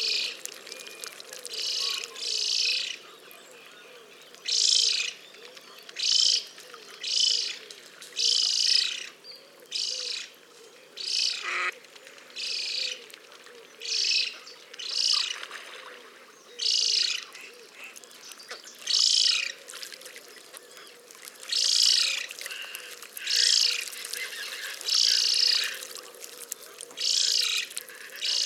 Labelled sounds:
Eurasian Spoonbill (Platalea leucorodia)
- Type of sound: call